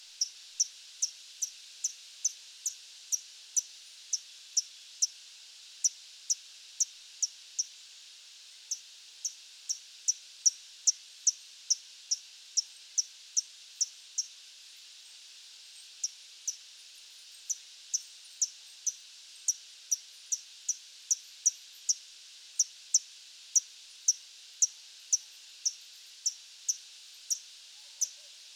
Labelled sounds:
Yellow-eyed Junco (Junco phaeonotus)
- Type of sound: call
- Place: Magdalena Contreras (near Ciudad de México), Ciudad de México, Mexico
- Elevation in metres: 2600
- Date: 2023-02-06 10:00